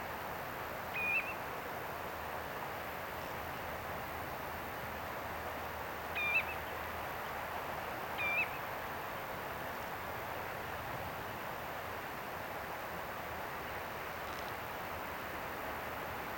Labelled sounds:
Common Ringed Plover (Charadrius hiaticula)
- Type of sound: flight call, nasal call, nocturnal flight call
- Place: Ouessant, Finistère, Bretagne, France
- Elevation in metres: 20
- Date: 2020-08-18 02:00